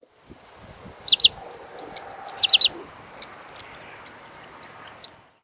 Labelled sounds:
Wood Sandpiper (Tringa glareola)
- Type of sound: flight call
- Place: St. Paul Island, Alaska, United States
- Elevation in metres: 4
- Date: 2012-08-13 15:29